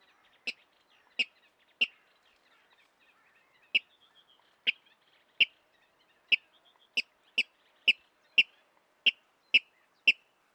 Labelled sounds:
Water Rail (Rallus aquaticus)
- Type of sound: song
- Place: Hensies, Hainaut, Région wallonne, Belgium
- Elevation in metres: 20
- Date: 2017-05-31 12:00